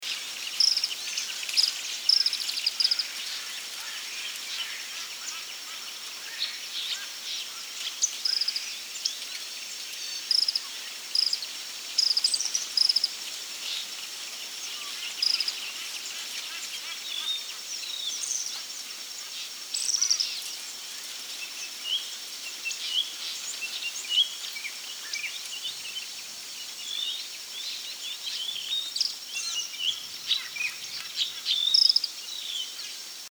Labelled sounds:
African Palm Swift (Cypsiurus parvus)
- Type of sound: flight call
- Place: Lake Manyara NP various locations, Babati, Arusha Region, Tanzania
- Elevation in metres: 1000
- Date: 2017-11-01 10:26